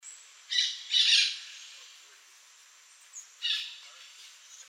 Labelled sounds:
Orange-fronted Parakeet (Eupsittula canicularis)
- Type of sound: call
- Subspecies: canicularis
- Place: Paval, Chiapas, Mexico
- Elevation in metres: 600
- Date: 2015-03-28 16:28